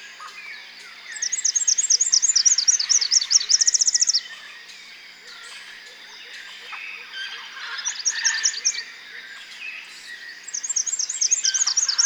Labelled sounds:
Tropical Parula (Setophaga pitiayumi)
- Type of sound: song